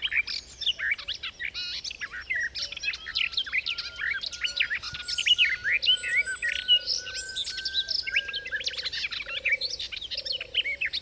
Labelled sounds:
Garden Warbler (Sylvia borin)
- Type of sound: song